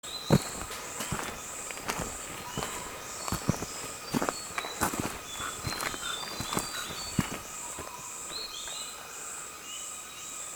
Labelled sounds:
White-throated Fantail (Rhipidura albicollis)
- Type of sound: song
- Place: Tatkon, Yamethin, Naypyidaw Union Territory, Myanmar
- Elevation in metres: 440
- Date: 2015-10-28 08:30